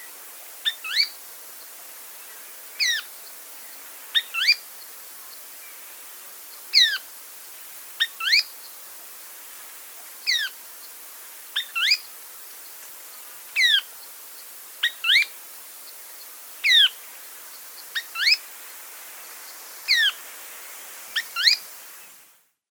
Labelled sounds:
Plain-crowned Spinetail (Synallaxis gujanensis)
- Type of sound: song